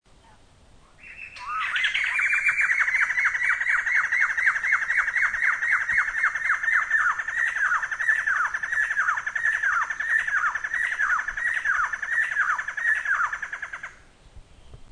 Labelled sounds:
White-necked Laughingthrush (Garrulax strepitans)
- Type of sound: song
- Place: Doi Inthanon, Thailand
- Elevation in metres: 2500
- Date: 2018-11-20 11:00